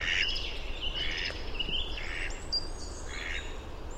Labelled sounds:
Mallard (Anas platyrhynchos)
- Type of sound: alarm call
- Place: Valle du gesvres entre pont de forges et Pont de la Verriere, La Chapelle-sur-Erdre, Loire-Atlantique, Pays de la Loire, France
- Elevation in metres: 10
- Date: 2016-01-10 09:30